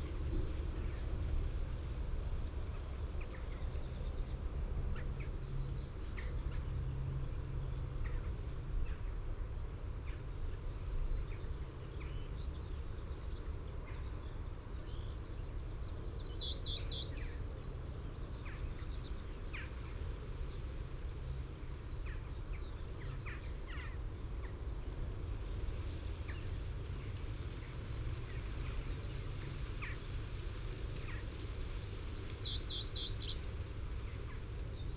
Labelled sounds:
Common Reed Bunting (Emberiza schoeniclus)
- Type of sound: song